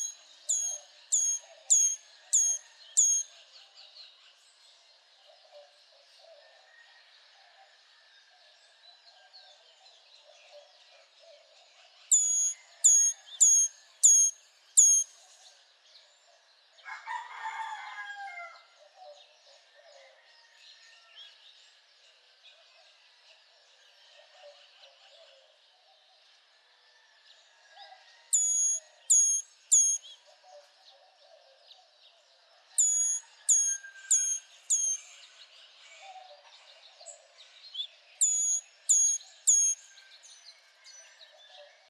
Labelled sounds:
Violet-crowned Hummingbird (Leucolia violiceps)